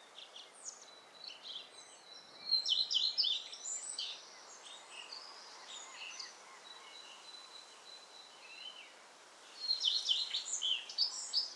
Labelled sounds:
Common Redstart (Phoenicurus phoenicurus)
- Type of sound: song